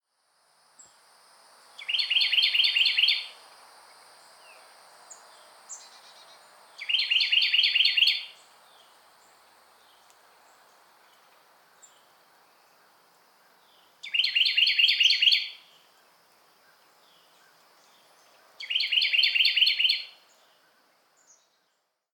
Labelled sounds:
Carolina Wren (Thryothorus ludovicianus)
- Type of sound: song
- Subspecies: ludovicianus
- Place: Skidaway Island, Chatham County, GA USA, United States
- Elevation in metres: 0
- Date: 2020-06-17 03:00